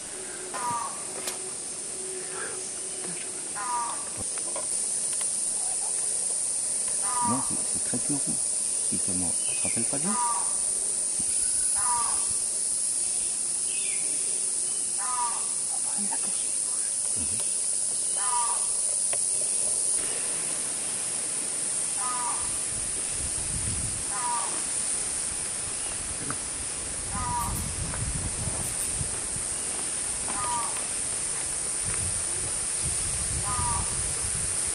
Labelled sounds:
Keel-billed Motmot (Electron carinatum)